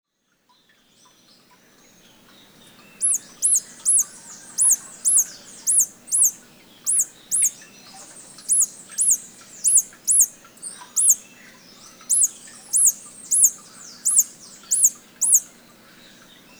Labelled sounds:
Plain-bellied Emerald (Chrysuronia leucogaster)
- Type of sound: canto
- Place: Hotel Estalagem, Porto Seguro-BA, Bahia, Brazil
- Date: 2017-12-08 04:45
- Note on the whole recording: habitat:Manguezal; recorder:Sony PCM-M10; microphone:Sennheiser ME-066; volume setting:5.; weather:Nublado